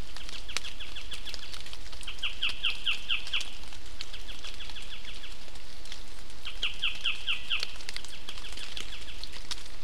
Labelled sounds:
Ochre-flanked Tapaculo (Eugralla paradoxa)
- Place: Isla Teja, Valdivia, Chile
- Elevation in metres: 0
- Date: 2022-09-26 09:00